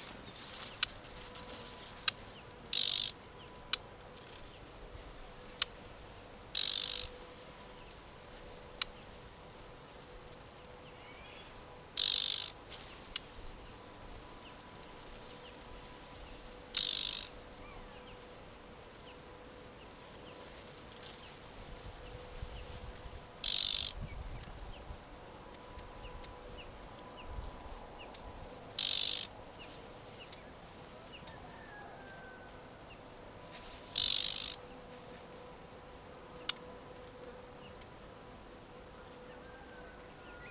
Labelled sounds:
Paddyfield Warbler (Acrocephalus agricola)
- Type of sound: alarm call